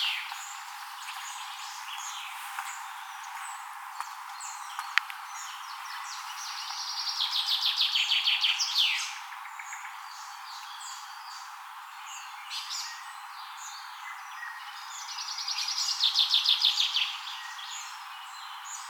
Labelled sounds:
Common Chaffinch (Fringilla coelebs)
- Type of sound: song